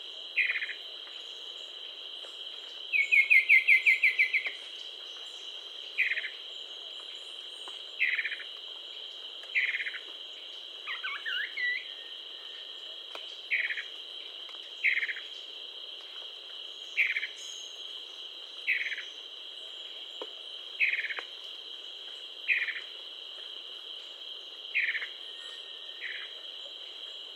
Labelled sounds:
Bicolored Antvireo (Dysithamnus occidentalis)
- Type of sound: call, song
- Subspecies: occidentalis
- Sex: male
- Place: PNN Tatamá - Cerro Montezuma, Colombia
- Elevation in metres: 1700
- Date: 2017-01-16 07:00